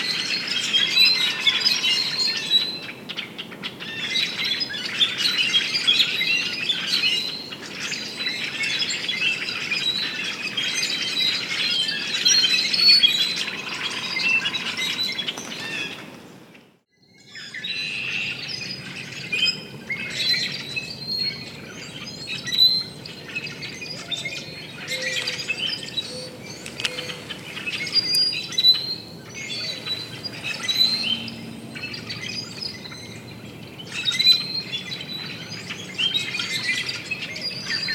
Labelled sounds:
Rusty Blackbird (Euphagus carolinus)